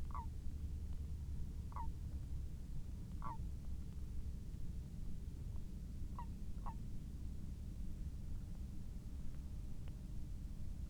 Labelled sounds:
Common Toad (Bufo bufo)
- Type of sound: advertisement call